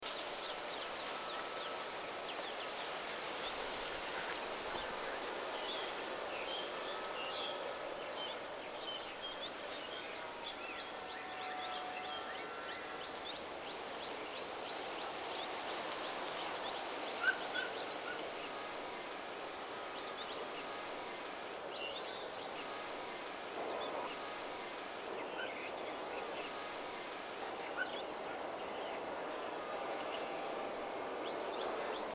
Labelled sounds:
Swinhoe's White-eye (Zosterops simplex)
- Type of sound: call
- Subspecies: simplex
- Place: Hong Kong, North District, New Territories, China
- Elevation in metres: 5
- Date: 2013-11-16 09:30